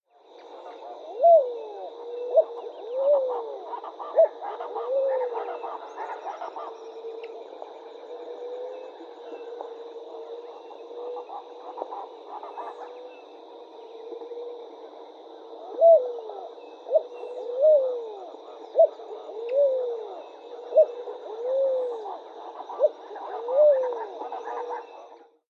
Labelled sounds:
Pale-vented Pigeon (Patagioenas cayennensis)
- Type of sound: ID certainty 100%. (Archiv. tape 525 side A track 2 seq. A)